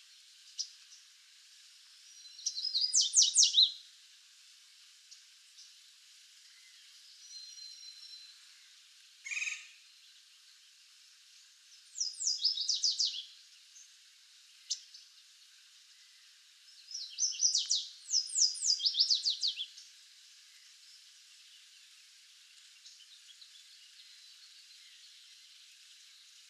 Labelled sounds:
American Yellow Warbler (Setophaga aestiva)
- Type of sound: song